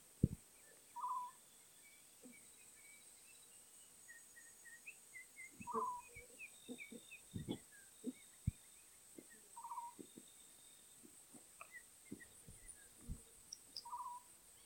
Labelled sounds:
African Scops Owl (Otus senegalensis)
- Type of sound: song
- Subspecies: senegalensis
- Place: Mole National Park, Ghana
- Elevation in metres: 150
- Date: 2021-11-02 17:30